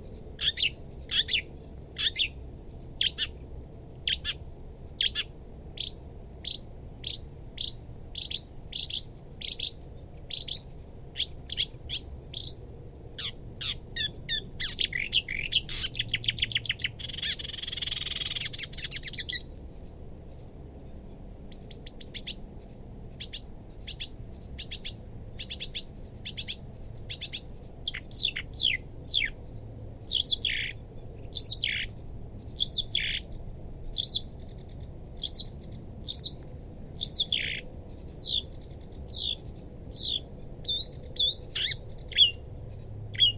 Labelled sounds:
Marsh Warbler (Acrocephalus palustris)
- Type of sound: song